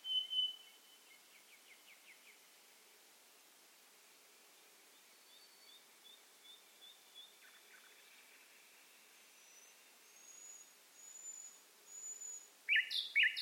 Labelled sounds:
Common Nightingale (Luscinia megarhynchos)
- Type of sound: song